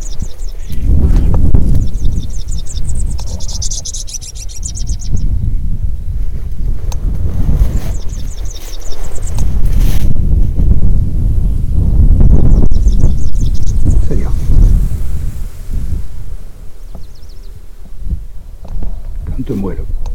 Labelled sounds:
Greater Yellow Finch (Sicalis auriventris)
- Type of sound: song